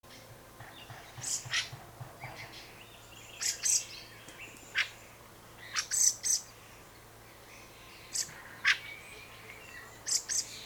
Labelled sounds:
Fieldfare (Turdus pilaris)
- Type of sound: call
- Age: juvenile
- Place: Viktoriya, gorod Cheboksary, Chuvashia, Russian Federation
- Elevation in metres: 120
- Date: 2022-06-01 15:00